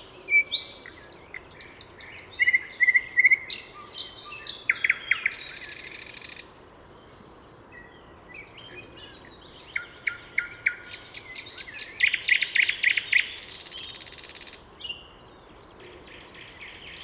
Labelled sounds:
Thrush Nightingale (Luscinia luscinia)
- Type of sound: song